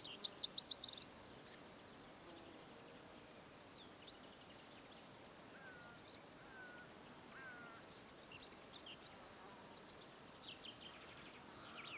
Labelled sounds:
Corn Bunting (Emberiza calandra)
- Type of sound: song